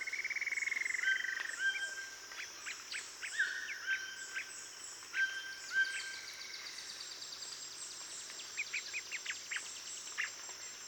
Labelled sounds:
Spot-backed Antwren (Herpsilochmus dorsimaculatus)